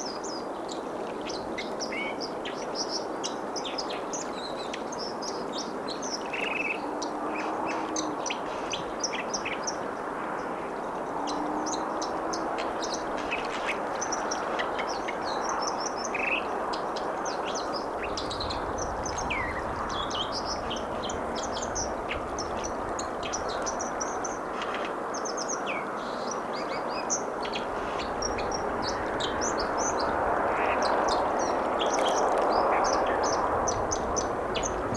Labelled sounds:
White-throated Dipper (Cinclus cinclus)
- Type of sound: song